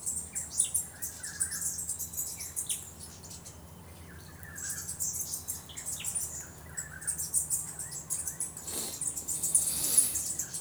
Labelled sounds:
Brown Thornbill (Acanthiza pusilla)